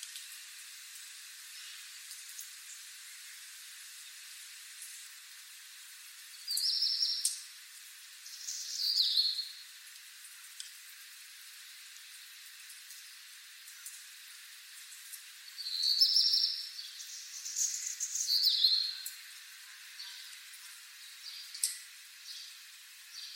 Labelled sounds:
Black Redstart (Phoenicurus ochruros)
- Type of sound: song